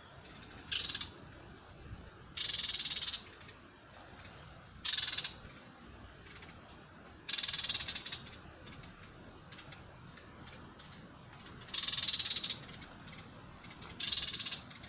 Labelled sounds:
Bay Wren (Cantorchilus nigricapillus)